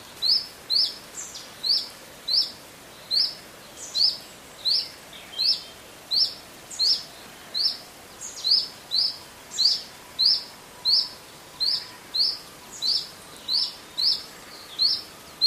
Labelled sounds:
Common Chiffchaff (Phylloscopus collybita)
- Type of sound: call